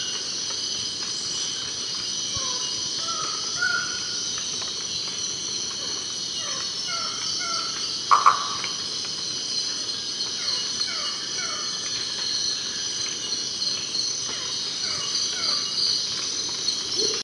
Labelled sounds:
Lined Forest Falcon (Micrastur gilvicollis)
- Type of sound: duet